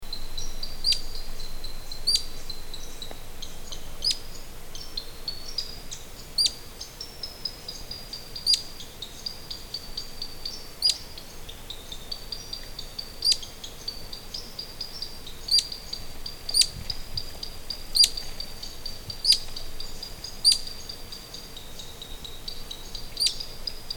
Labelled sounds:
Giant Hummingbird (Patagona gigas)
- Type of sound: call
- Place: Cerro Tunari area, Bolivia
- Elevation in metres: 2900
- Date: 2000-02-05 10:30